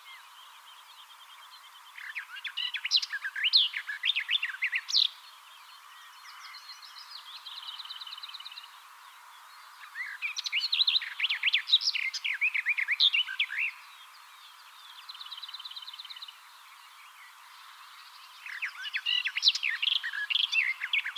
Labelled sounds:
Barred Warbler (Curruca nisoria)